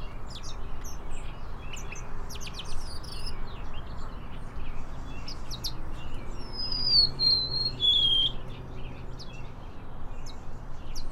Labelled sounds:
Golden-crowned Sparrow (Zonotrichia atricapilla)
- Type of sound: song